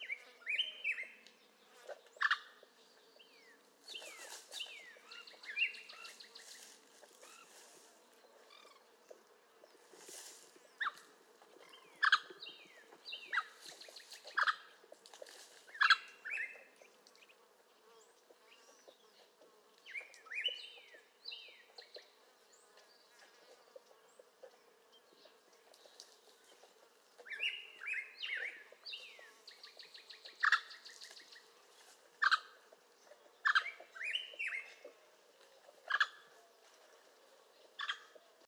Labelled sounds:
Black-throated Magpie-Jay (Calocitta colliei)
- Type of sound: call